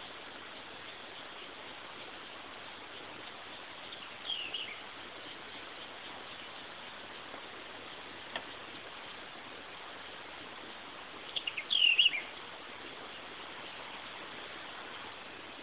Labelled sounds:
White-eyed Vireo (Vireo griseus)
- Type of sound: song